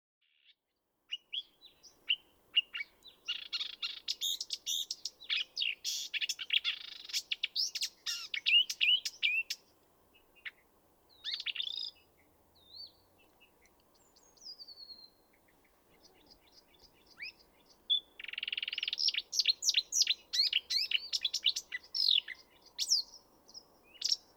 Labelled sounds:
Marsh Warbler (Acrocephalus palustris)
- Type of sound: song
- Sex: male
- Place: Fet, Akershus, Norway
- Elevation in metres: 150
- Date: 2014-06-25 01:45